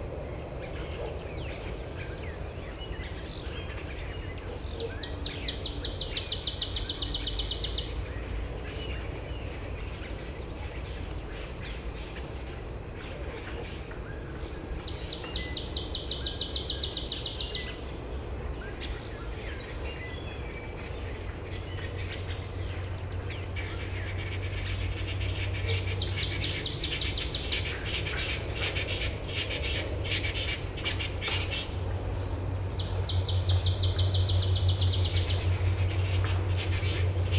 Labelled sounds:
Olive Sparrow (Arremonops rufivirgatus)
- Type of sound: song